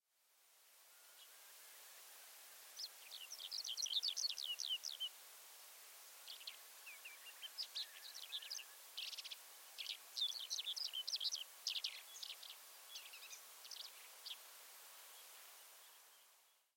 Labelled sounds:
Asian Short-toed Lark (Alaudala cheleensis)
- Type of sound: song
- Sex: male
- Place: Nanpu sea wall, Tangshan, Hebei, China
- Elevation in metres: 0
- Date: 2013-05-01 10:00
- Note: short song from perch